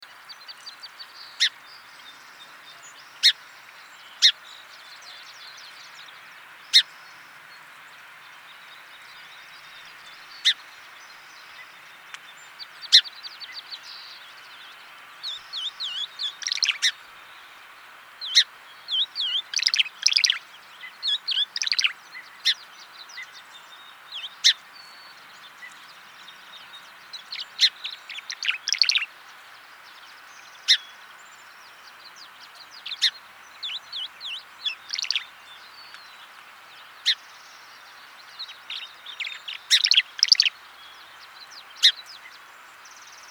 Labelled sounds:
Song Sparrow (Melospiza melodia)
- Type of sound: call
- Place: San Joquin Wildlife Sanctuary, Irvine, Orange County, California, United States
- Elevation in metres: 10
- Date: 2015-05-17 10:50